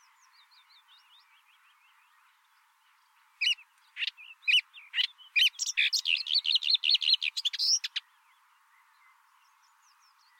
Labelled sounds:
Marsh Warbler (Acrocephalus palustris)
- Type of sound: song